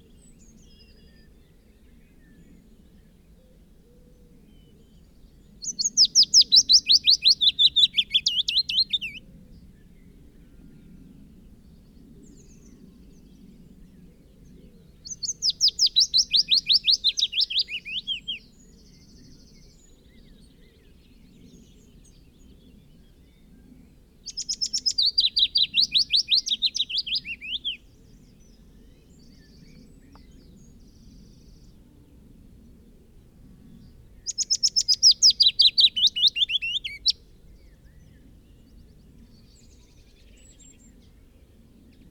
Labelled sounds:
Willow Warbler (Phylloscopus trochilus)
- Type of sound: song